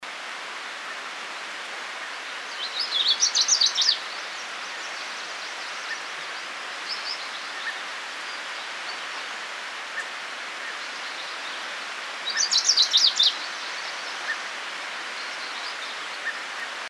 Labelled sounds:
Long-tailed Rosefinch (Carpodacus sibiricus)
- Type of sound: song
- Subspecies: henrici
- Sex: male
- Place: Garze, Sichuan, China
- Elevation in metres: 1900
- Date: 2014-06-06 08:08